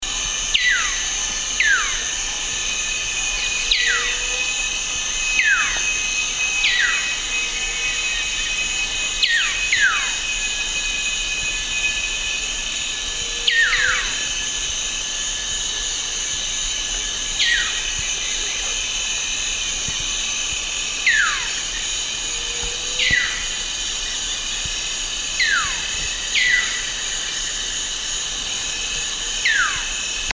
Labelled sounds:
Buff-throated Woodcreeper (Xiphorhynchus guttatus)
- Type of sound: call, duet, a kind of duet
- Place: south of Filadelfia, Manuripi, Departamento de Pando, Bolivia
- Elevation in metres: 260
- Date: 2019-08-19 18:42